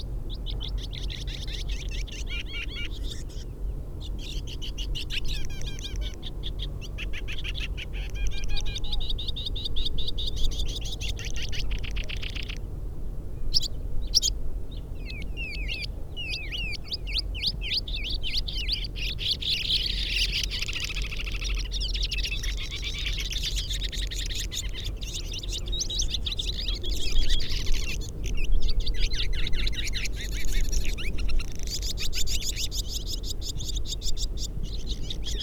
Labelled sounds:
Ethiopian Swallow (Hirundo aethiopica)